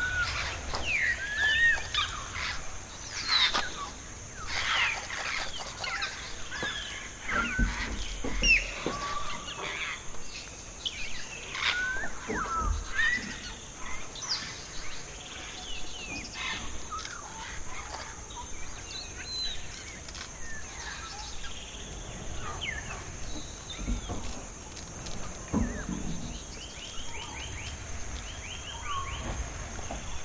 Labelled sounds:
Grey Parrot (Psittacus erithacus)
- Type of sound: song